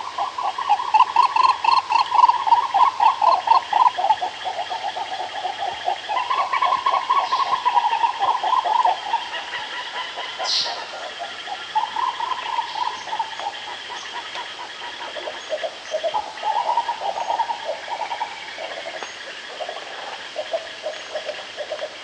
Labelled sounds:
Green Ibis (Mesembrinibis cayennensis)